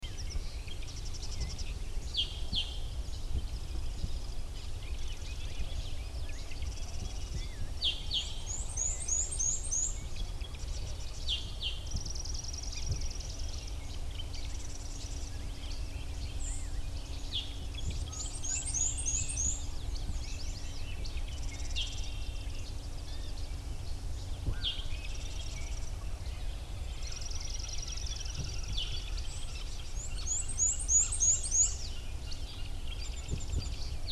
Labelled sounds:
Red-winged Blackbird (Agelaius phoeniceus)
- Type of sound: call
- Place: Wood Buffalo (near Fort McMurray), Division No. 16, Alberta, Canada
- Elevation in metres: 260
- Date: 2013-06-01 06:00